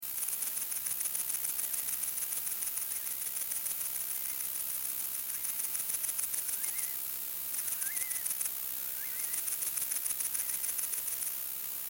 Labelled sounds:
Eurasian Curlew (Numenius arquata)
- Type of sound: nocturnal flight call
- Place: Arrondissement de Vannes (near Pénestin), Morbihan, Bretagne, France
- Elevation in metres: 10
- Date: 2021-08-14 02:00
- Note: Cri du Courlis cendré en situation de stress. Merci à Stanislas Wroza pour son expertise. :)